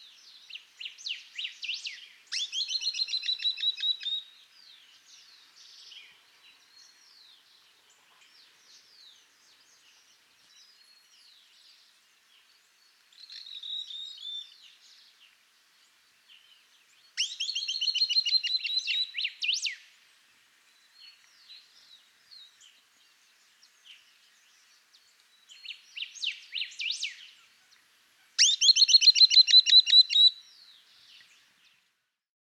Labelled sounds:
Southern Beardless Tyrannulet (Camptostoma obsoletum)
- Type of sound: song